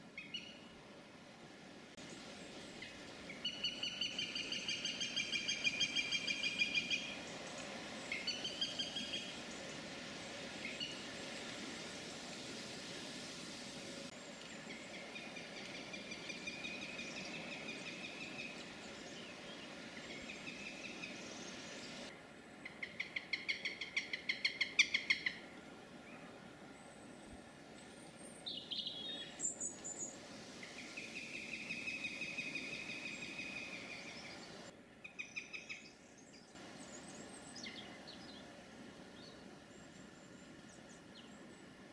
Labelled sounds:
Northern Goshawk (Accipiter gentilis)
- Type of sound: call